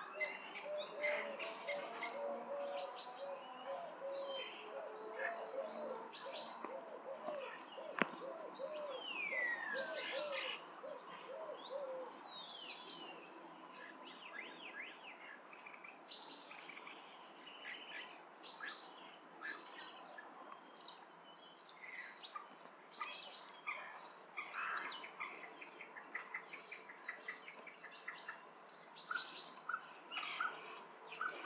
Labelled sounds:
Common Starling (Sturnus vulgaris)
- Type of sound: song